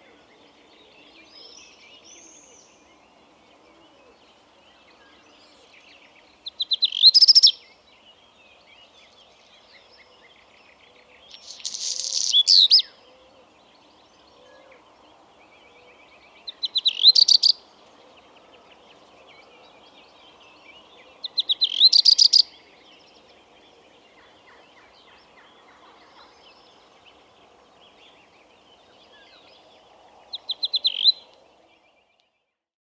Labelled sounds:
Black Redstart (Phoenicurus ochruros)
- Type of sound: song